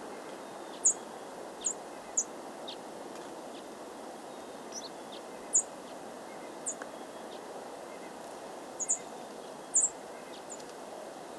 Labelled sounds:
American Tree Sparrow (Spizelloides arborea)
- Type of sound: call